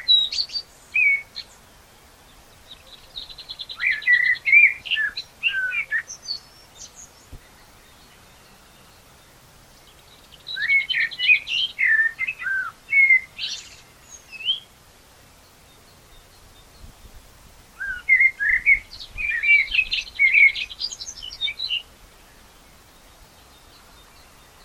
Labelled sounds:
Common Blackbird (Turdus merula)
- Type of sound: song